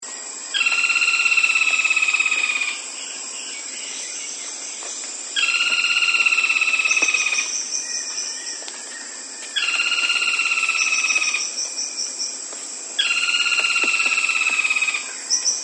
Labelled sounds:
Olive-backed Foliage-gleaner (Automolus infuscatus)
- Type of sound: song
- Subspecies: purusianus
- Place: Rio Tupana, AM, Brazil
- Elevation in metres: 20
- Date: 2008-12-16 08:15